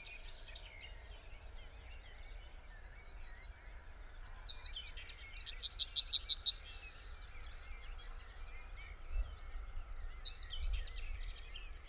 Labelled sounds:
Yellowhammer (Emberiza citrinella)
- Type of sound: song